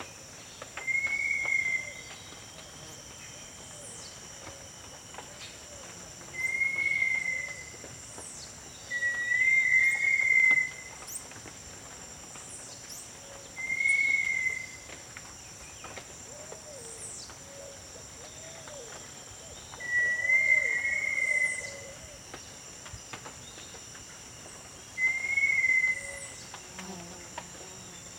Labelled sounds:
Little Tinamou (Crypturellus soui)
- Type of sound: call, song
- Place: Kourou, Arrondissement de Cayenne, French Guiana
- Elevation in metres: 30
- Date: 2022-11-12
- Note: Display call of two birds in rainy conditions. +12dB